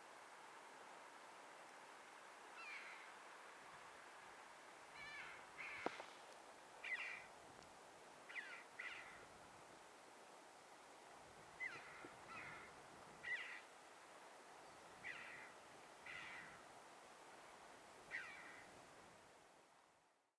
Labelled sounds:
Red-billed Chough (Pyrrhocorax pyrrhocorax)